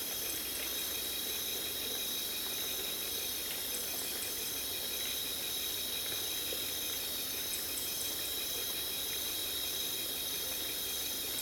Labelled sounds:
Mottled Owl (Strix virgata)